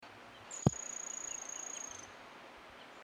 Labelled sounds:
White-barred Piculet (Picumnus cirratus)
- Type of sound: song
- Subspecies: cirratus
- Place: São José dos Campos, São Paulo, Brazil
- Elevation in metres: 750
- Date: 2020-06-02 07:30